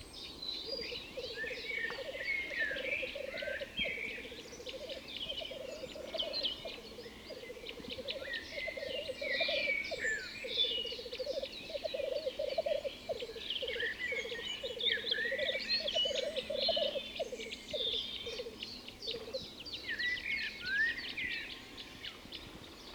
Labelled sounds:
Black Grouse (Lyrurus tetrix)
- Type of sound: song